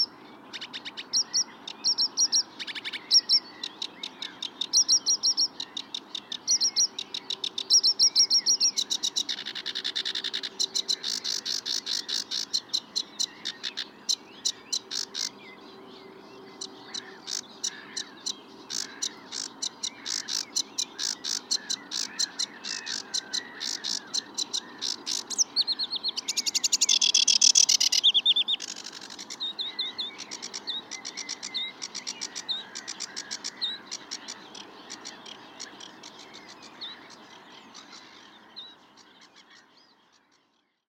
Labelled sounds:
Sedge Warbler (Acrocephalus schoenobaenus)
- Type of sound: song